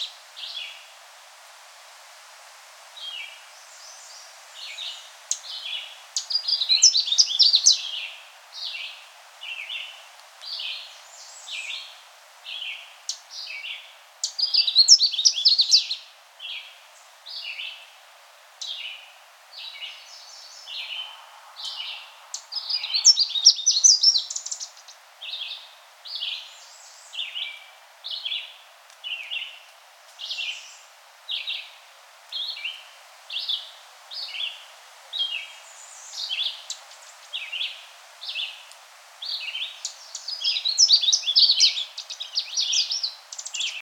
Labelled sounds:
Canada Warbler (Cardellina canadensis)
- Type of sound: song